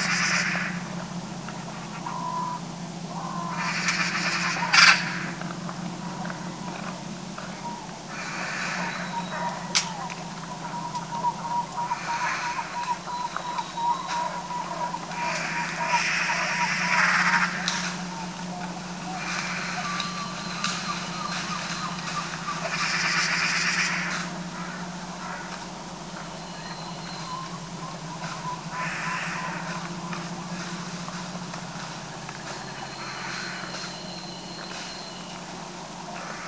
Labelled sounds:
Eurasian Magpie (Pica pica)